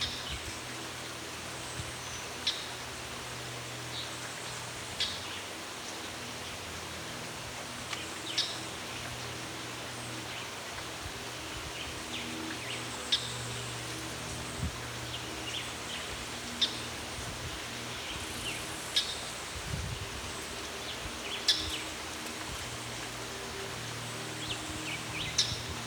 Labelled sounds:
Puerto Rican Oriole (Icterus portoricensis)
- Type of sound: call